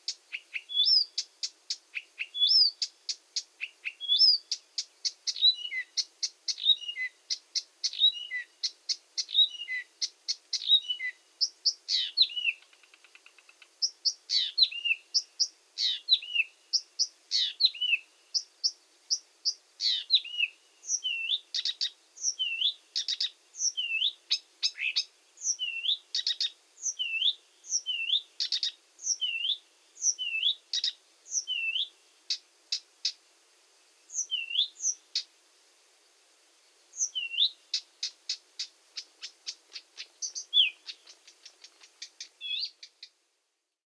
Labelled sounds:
Blyth's Reed Warbler (Acrocephalus dumetorum)
- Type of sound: song